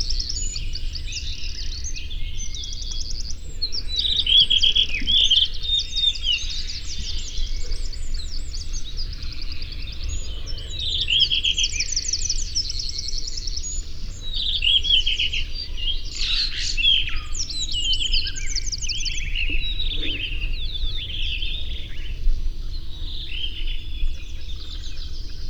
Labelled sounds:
Blue Rock Thrush (Monticola solitarius)
- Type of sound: song